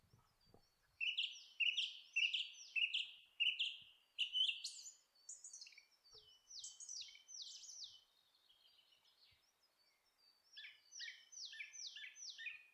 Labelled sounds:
Song Thrush (Turdus philomelos)
- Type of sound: song
- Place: Stari Grad Sarajevo (near Sarajevo), Kanton Sarajevo, Federation of Bosnia and Herzegovina, Bosnia Herzegovina
- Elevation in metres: 1100
- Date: 2018-04-16 10:30